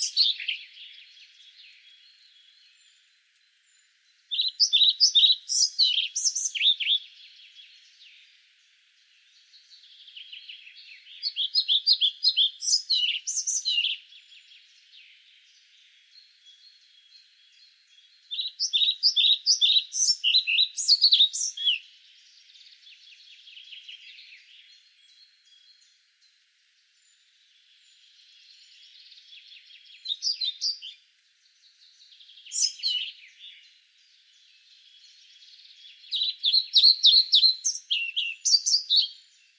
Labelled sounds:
European Pied Flycatcher (Ficedula hypoleuca)
- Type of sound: song